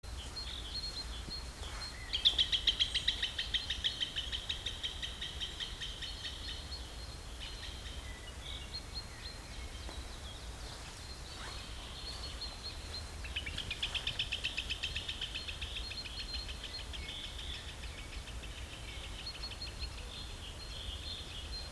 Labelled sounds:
Green Sandpiper (Tringa ochropus)
- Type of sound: alarm call
- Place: Yuksary, Kilemarskiy rayon, Respublika Mariy El, Russian Federation
- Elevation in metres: 100
- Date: 2017-04-28 13:30